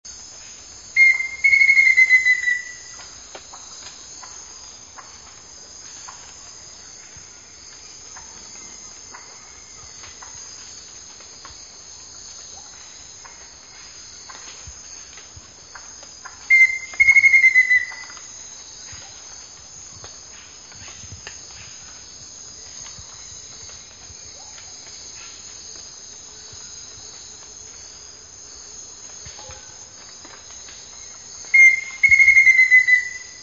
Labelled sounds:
Black-faced Antthrush (Formicarius analis)
- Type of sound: song
- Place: La Selva Lodge, Sucumbios/Napo, Ecuador
- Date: 1990-07-27